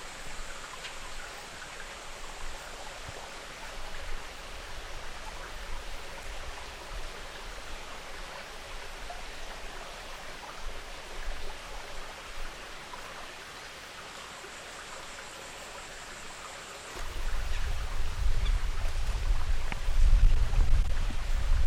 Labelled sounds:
Colombian Mountain Grackle (Macroagelaius subalaris)